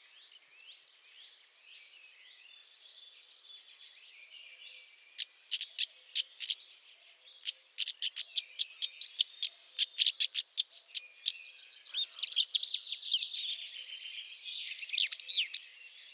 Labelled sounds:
Red-backed Shrike (Lanius collurio)